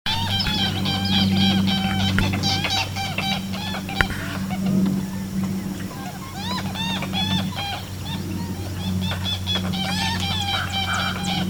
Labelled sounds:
Wattled Jacana (Jacana jacana)
- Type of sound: song
- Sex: male
- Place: Puerto Lopez, Meta, Colombia
- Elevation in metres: 170
- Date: 2013-03-04 09:00